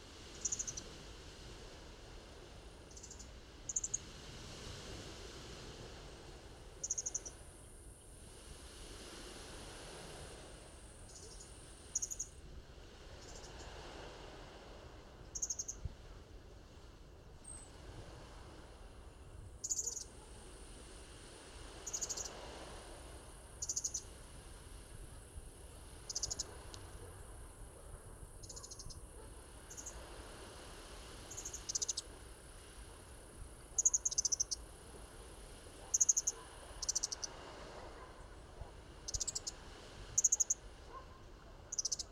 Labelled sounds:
Asian Brown Flycatcher (Muscicapa dauurica)
- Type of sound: call